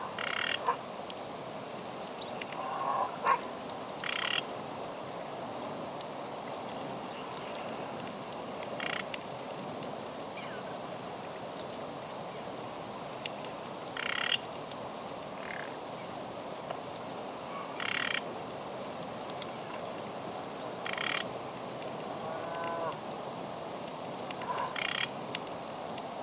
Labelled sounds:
Common Nightingale (Luscinia megarhynchos)
- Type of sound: call
- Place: Arrondissement du Puy-en-Velay (near Saint-Jean-Lachalm), Haute-Loire, Auvergne-Rhône-Alpes, France
- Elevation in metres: 1200
- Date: 2023-08-16 06:00
- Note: Bonsoir à tous, Retour de vacances et quelques inconnus dans les cartes mémoire, je m'en remet à votre expertise. Merci d'avance Back from vacation and a few strangers in the memory cards. I defer to your expertise. thanks Environnement : swamp/marais